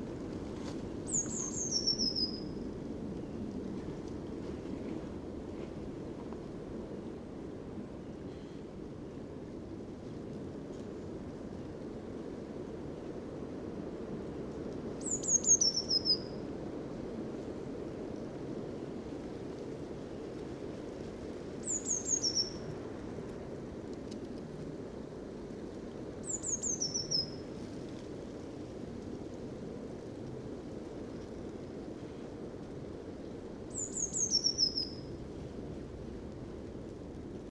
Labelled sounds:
Eurasian Blue Tit (Cyanistes caeruleus)
- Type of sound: song